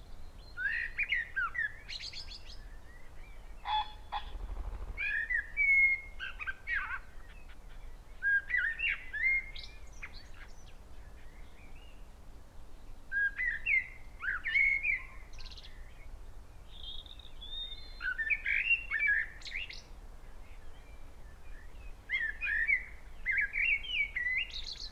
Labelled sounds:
Common Blackbird (Turdus merula)
- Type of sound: song